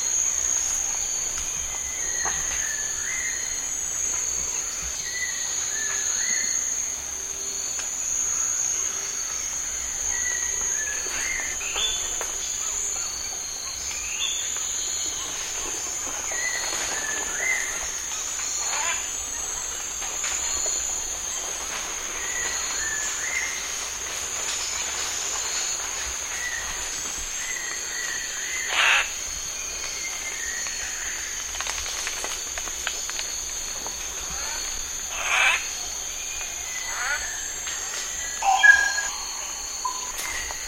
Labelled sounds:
Malayan Black Magpie (Platysmurus leucopterus)
- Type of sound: call, song
- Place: Taman Negara, Pahang, Malaysia
- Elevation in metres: 100
- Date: 2013-09-10 11:30
- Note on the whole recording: A pair of birds in understory foliage near the river